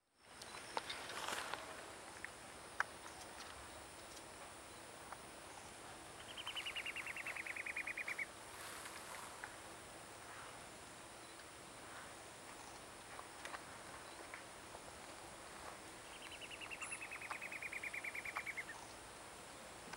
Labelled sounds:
Common Babbler (Argya caudata)
- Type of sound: call
- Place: Andal, Bardhaman, West Bengal, India
- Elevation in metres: 90
- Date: 2016-11-20 10:23